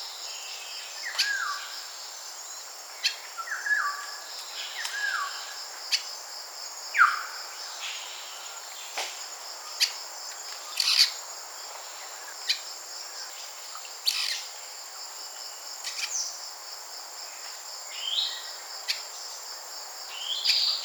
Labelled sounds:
Pacific Swallow (Hirundo tahitica)